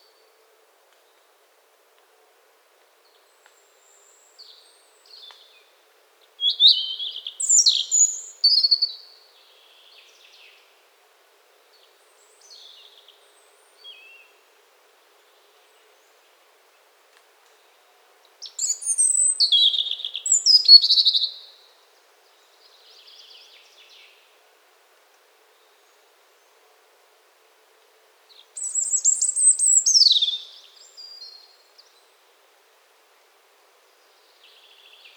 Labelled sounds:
European Robin (Erithacus rubecula)
- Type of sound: song